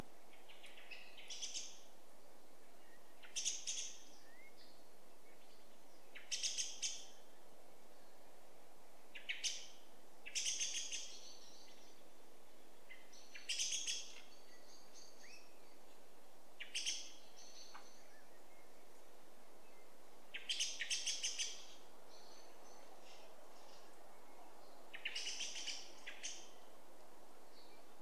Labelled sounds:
Song Thrush (Turdus philomelos)
- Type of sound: alarm call
- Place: Gmina Urszulin (near Wólka Wytycka), Włodawa County, Lublin Voivodeship, Poland
- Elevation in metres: 170
- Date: 2024-03-19 17:30